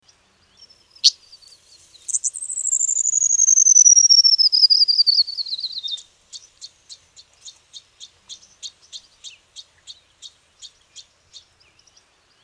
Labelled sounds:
Tawny Grassbird (Cincloramphus timoriensis)
- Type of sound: call, song
- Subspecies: alisteri
- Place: Redford Road, Barron, Queensland, Australia
- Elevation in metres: 10
- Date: 2016-01-01 11:30